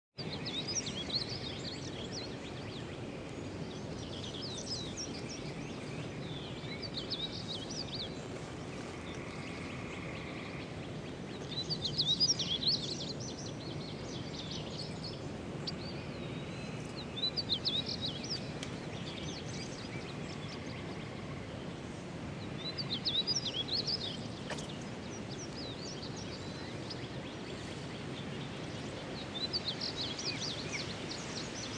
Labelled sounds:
Painted Bunting (Passerina ciris)
- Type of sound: song
- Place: Memphis, Shelby County, Tennessee, United States
- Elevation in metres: 60
- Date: 2015-05-09 10:30
- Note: 2 Females and 1 Male observed. Male flew across road levee and perched low in vegetation and began singing